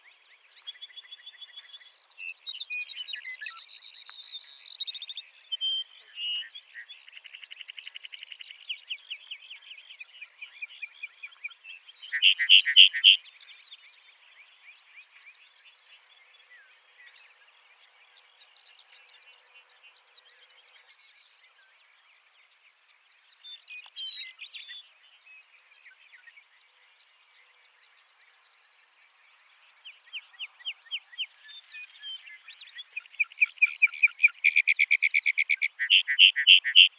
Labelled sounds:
Lark Bunting (Calamospiza melanocorys)
- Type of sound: song